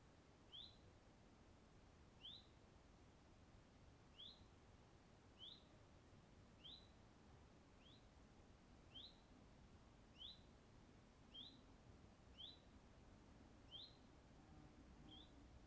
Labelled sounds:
Common Chiffchaff (Phylloscopus collybita)